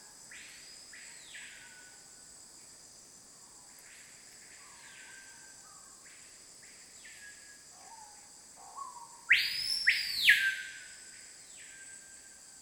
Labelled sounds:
Screaming Piha (Lipaugus vociferans)
- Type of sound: song